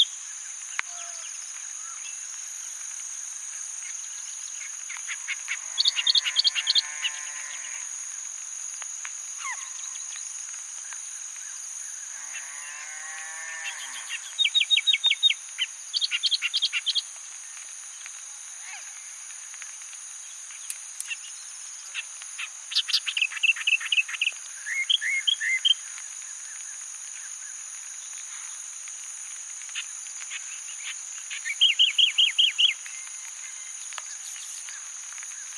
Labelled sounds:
Australian Reed Warbler (Acrocephalus australis)
- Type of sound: call